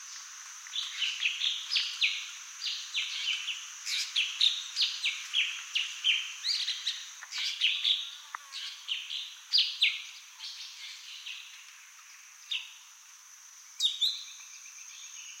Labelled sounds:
Golden-fronted Leafbird (Chloropsis aurifrons)
- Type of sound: call
- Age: juvenile
- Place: Mae Ping, Thailand
- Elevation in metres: 440
- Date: 2015-02-25 08:30